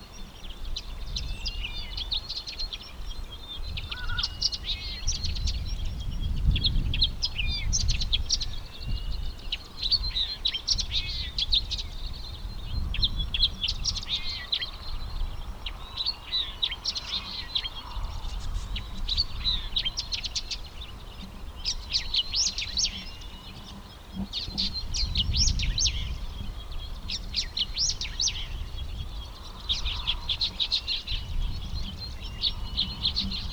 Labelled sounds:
Melodious Lark (Mirafra cheniana)